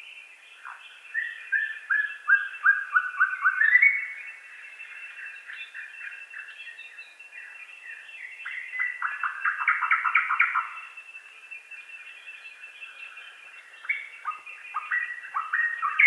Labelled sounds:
Western Nicator (Nicator chloris)
- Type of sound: song